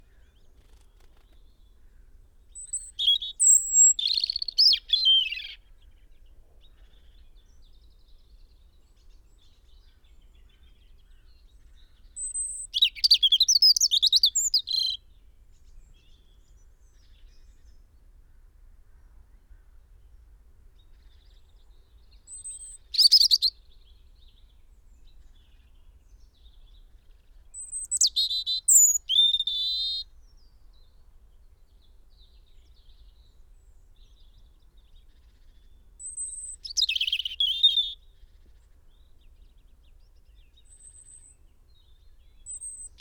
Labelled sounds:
European Robin (Erithacus rubecula)
- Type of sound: song
- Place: Ryedale District (near West Lutton), North Yorkshire, England, United Kingdom
- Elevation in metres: 100
- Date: 2017-01-20 08:02